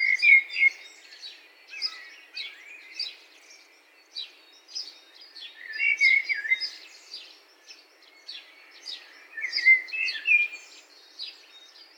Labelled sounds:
House Sparrow (Passer domesticus)